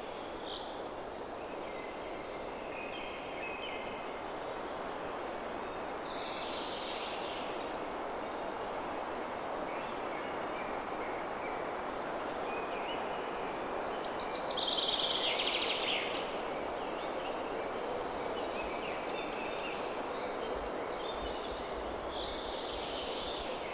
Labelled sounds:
Hazel Grouse (Tetrastes bonasia)
- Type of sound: song